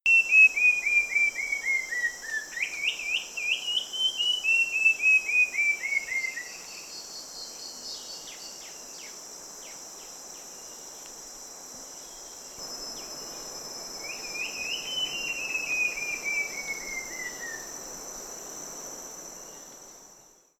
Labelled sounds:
Rufous-crowned Babbler (Malacopteron magnum)
- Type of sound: song
- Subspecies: magnum
- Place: Sarawak; Sri Aman Division, Batang Ai National Park, Lubang Baya field station, Malaysia
- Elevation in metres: 150
- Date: 2017-10-03 08:00
- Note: canopy of primary forest Field Number: SWK2017 JRS 104 & 105